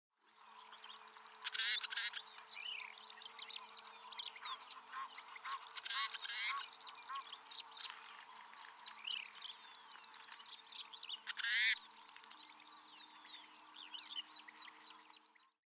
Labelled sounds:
Grey-backed Cisticola (Cisticola subruficapilla)
- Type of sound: call
- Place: South of Swellendam, Western Cape, South Africa
- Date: 2017-09-27 09:00